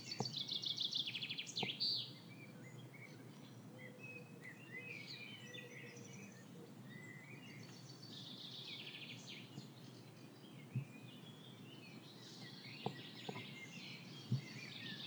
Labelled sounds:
Eurasian Blackcap (Sylvia atricapilla)